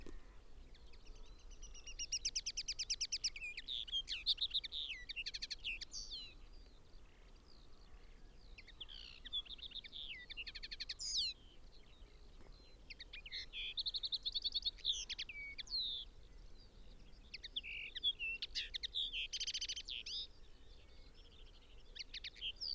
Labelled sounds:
Common Linnet (Linaria cannabina)
- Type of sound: call, flight call, song
- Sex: male
- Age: adult
- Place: Ryedale District (near West Lutton), North Yorkshire, England, United Kingdom
- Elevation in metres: 110
- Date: 2022-05-30 06:49
- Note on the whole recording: Linnet song ... call ... not edited ... background noise